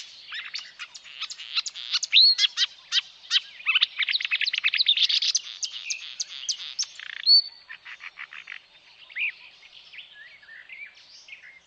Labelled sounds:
Marsh Warbler (Acrocephalus palustris)
- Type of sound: song